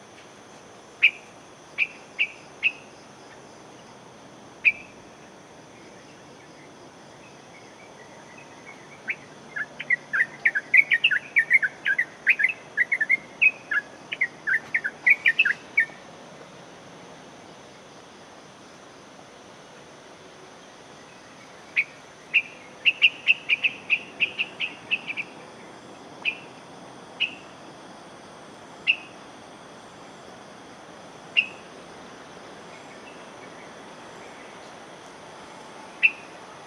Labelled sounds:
Yellow-vented Bulbul (Pycnonotus goiavier)
- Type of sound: song